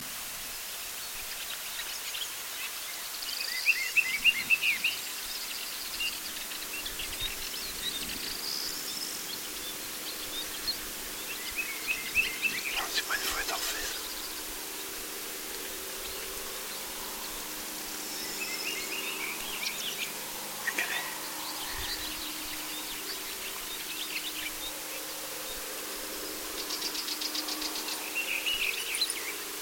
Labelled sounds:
Western Orphean Warbler (Curruca hortensis)
- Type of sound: Song
- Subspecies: hortensis
- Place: Roussillon, France
- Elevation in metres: 199
- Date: 2010-04-19 12:46